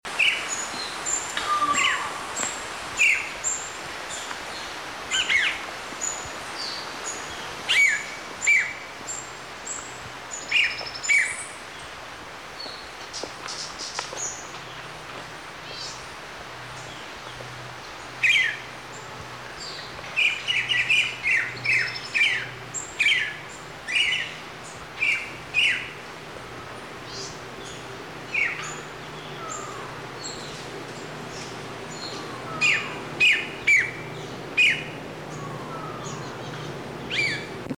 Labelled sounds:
Scarlet-rumped Cacique (Cacicus microrhynchus)
- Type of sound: call
- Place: Semaphore Hill Road, Panama
- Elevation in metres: 100
- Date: 2002-08-02
- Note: score for a single call